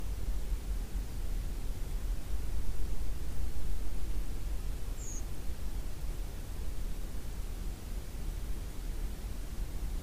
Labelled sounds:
Redwing (Turdus iliacus)
- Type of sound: nocturnal flight call
- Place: Nieuwvliet, Sluis, Zeeland, Netherlands
- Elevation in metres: 0
- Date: 2021-10-29 04:59